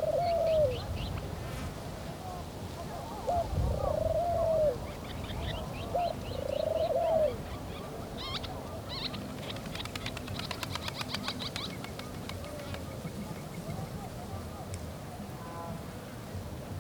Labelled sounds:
Scissor-tailed Kite (Chelictinia riocourii)